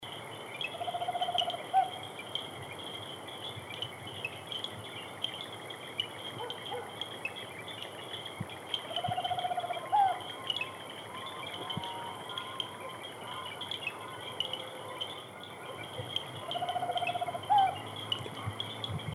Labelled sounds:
Tropical Screech Owl (Megascops choliba)
- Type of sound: song
- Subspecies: cruciger
- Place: Finca La Rivera, Roncesvalles, Tolima, Colombia
- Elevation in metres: 2800
- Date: 1999-09-02